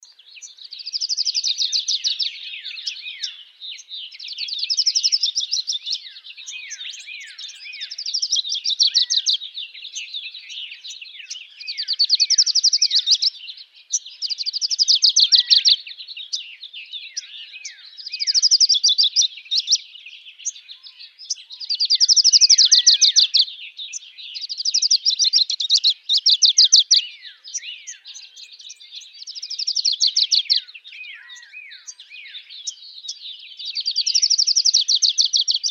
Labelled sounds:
Lucy's Warbler (Leiothlypis luciae)
- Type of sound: call, song
- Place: Portal, Arizona, United States
- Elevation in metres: 1400
- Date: 2015-05-14 09:04
- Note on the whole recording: different from any recorded this year; seems like a very energized song more like a dawn song